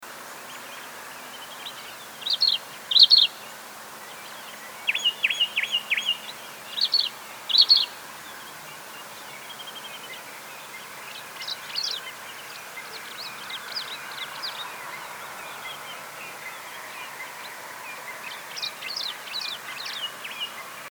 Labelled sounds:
Long-billed Crombec (Sylvietta rufescens)
- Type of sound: call
- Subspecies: pallida
- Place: Polokwane Game Reserve, Polokwane, Limpopo, South Africa
- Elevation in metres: 1300
- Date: 2019-10-30 05:19